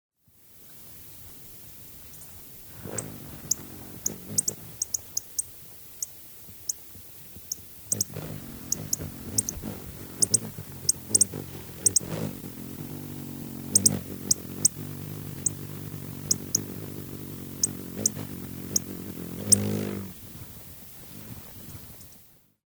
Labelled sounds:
Costa's Hummingbird (Calypte costae)
- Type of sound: flight call
- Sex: female
- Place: Plum Canyon, Anza-Borrego SP, San Diego County, California, United States
- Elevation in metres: 650
- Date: 2022-02-07 06:23